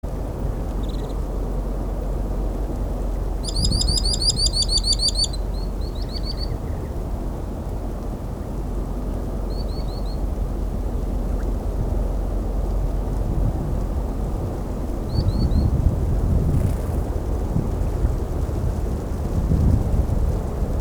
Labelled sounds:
Common Sandpiper (Actitis hypoleucos)
- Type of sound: call
- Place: Mariinsko-Posadskiy rayon, Chuvashia, Russian Federation
- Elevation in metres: 50
- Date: 2017-05-23 21:30